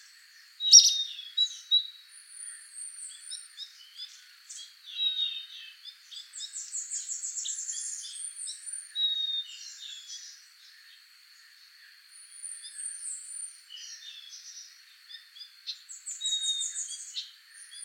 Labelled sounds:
Yellow-collared Chlorophonia (Chlorophonia flavirostris)